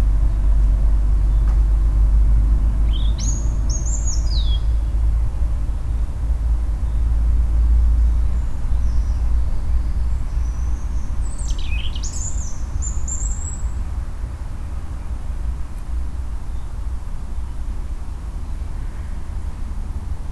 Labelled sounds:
European Robin (Erithacus rubecula)
- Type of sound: song